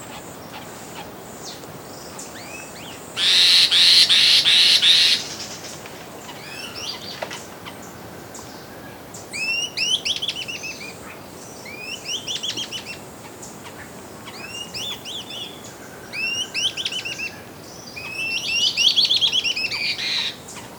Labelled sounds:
Bicolored Antbird (Gymnopithys bicolor)
- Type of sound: call